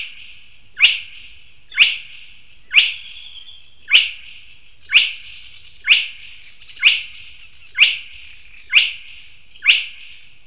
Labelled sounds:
Spotted Crake (Porzana porzana)
- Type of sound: song